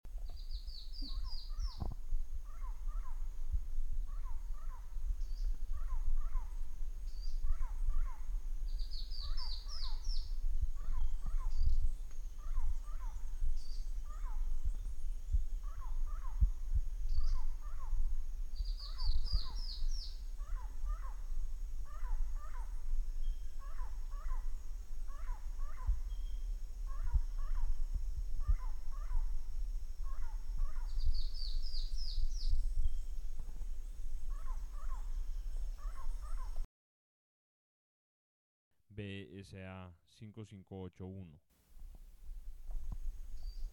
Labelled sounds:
Yellow-crowned Amazon (Amazona ochrocephala)
- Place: PNN Chiribiquete, cunaré- Amú, Colombia
- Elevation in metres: 350
- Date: 2001-01-02